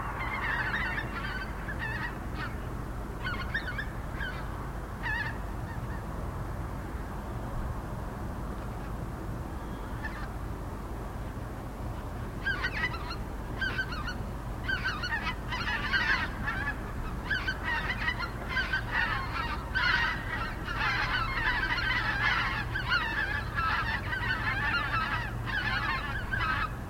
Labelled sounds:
Greater White-fronted Goose (Anser albifrons)
- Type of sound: flight call